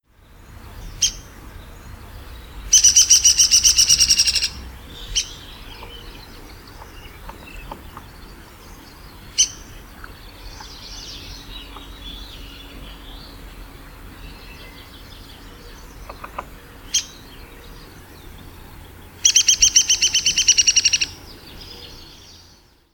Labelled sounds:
Downy Woodpecker (Dryobates pubescens)
- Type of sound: call, song
- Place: Audubon Kern River Preserve, Weldon, CA, United States
- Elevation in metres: 803
- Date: 1996-04-28